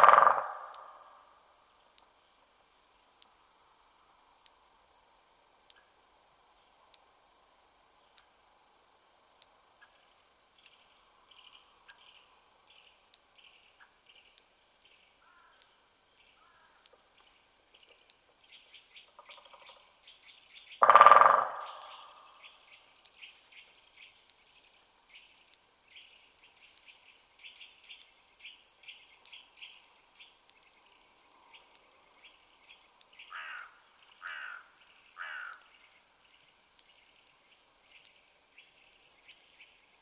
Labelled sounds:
Great Spotted Woodpecker (Dendrocopos major)